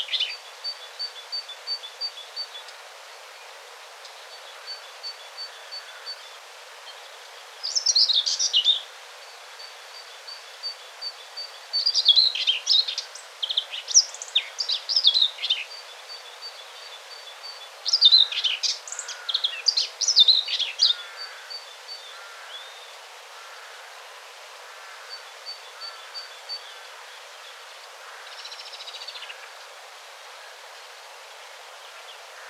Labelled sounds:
Common Whitethroat (Curruca communis)
- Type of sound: song